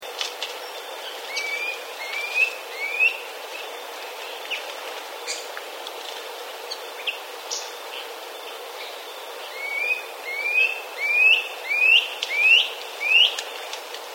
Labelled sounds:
Grey Antwren (Myrmotherula menetriesii)
- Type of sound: Song
- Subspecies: menetriesii
- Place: Serranía Pilón, Pilón Lajas Biosphere Reserve, Beni, Bolivia
- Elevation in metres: 350
- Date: 1997-06-07 10:00
- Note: Bird was in a foraging flock